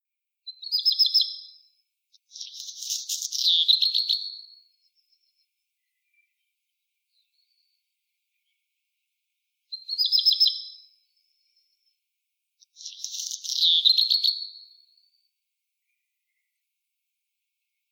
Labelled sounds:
Black Redstart (Phoenicurus ochruros)
- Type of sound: song
- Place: Essen-Werden, Ruhrgebiet, Nordrhein-Westfalen, Germany
- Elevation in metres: 50
- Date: 2017-06-18 03:58